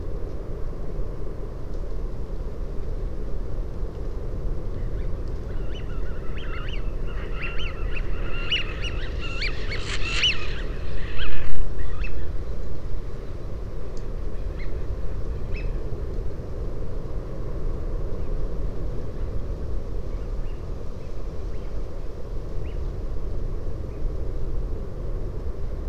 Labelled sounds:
Eurasian Wigeon (Mareca penelope)
- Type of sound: flight call
- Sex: female, male
- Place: Tacumshin Lake (East End), County Wexford, Ireland
- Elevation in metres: 0
- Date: 2023-01-20 21:00
- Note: Flock of male and female flying over the mike. Nocturnal